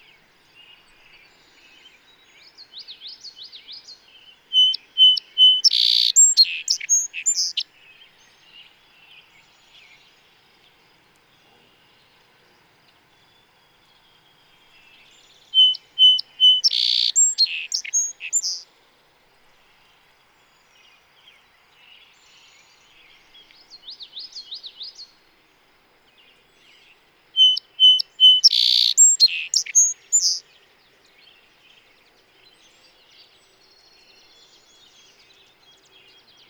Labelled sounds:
Song Sparrow (Melospiza melodia)
- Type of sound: song